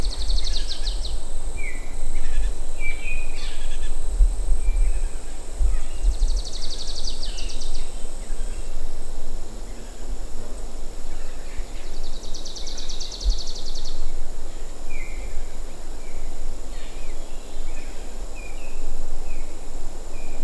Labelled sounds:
Grace's Warbler (Setophaga graciae)
- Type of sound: song
- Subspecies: remota
- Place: Lagos de Montebello, Chiapas, Mexico
- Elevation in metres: 1600
- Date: 2007-06-15 10:30